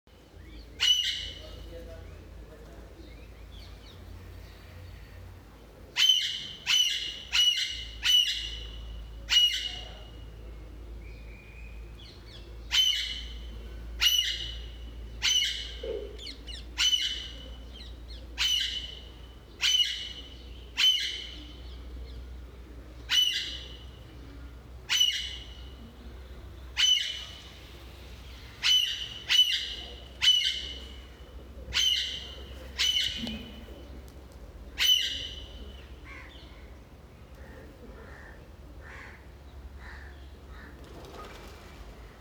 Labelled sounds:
Alexandrine Parakeet (Psittacula eupatria)
- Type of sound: call
- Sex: male
- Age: adult
- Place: Abhapur, Sabarkatha, Gujarat, India
- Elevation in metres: 320
- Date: 2020-01-07 07:30